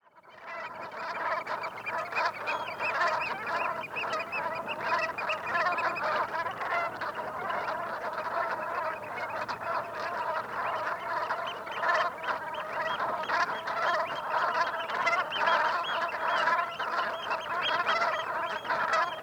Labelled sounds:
Brant Goose (Branta bernicla)
- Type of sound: call
- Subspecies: bernicla
- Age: adult, juvenile
- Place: Wagejot, Oosterend, Texel, Noord-Holland, Netherlands
- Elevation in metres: 0
- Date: 2021-03-08 11:30
- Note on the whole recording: flock of c 400 birds, families containing adult and 2nd calendar-year bird, resting and bathing